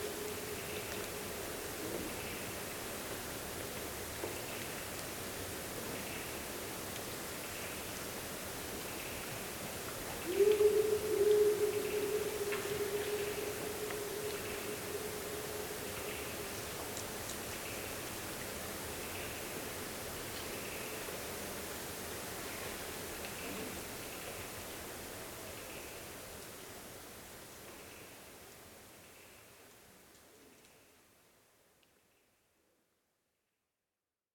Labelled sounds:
Powerful Owl (Ninox strenua)
- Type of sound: song